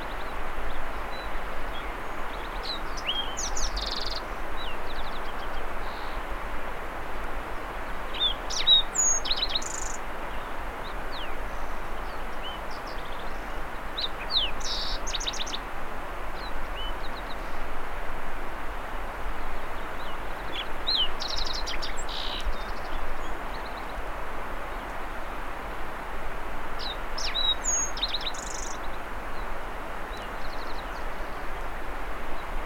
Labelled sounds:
Green-tailed Towhee (Pipilo chlorurus)
- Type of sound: song